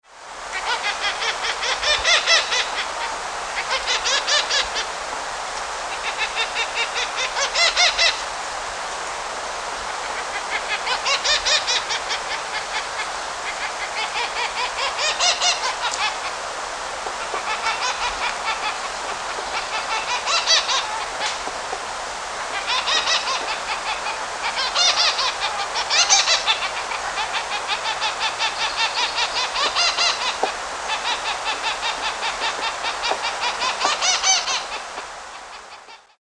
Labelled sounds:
Magellanic Woodpecker (Campephilus magellanicus)
- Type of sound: song
- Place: PN Lanin-Lago Paimun, Neuquen, Argentina
- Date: 2002-01-19